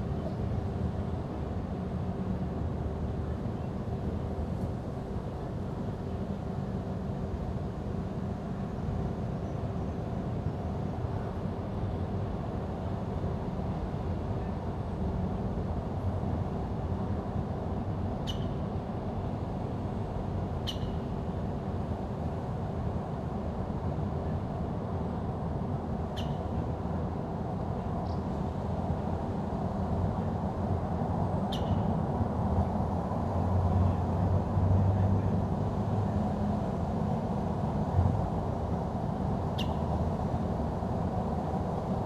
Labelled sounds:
Syrian Woodpecker (Dendrocopos syriacus)
- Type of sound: call